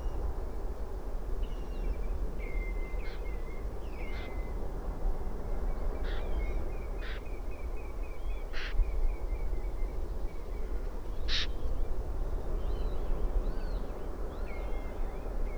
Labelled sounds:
Common Snipe (Gallinago gallinago)
- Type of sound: flight call
- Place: Tacumshin Lake (East End), County Wexford, Ireland
- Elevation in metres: 0
- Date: 2023-04-22 22:00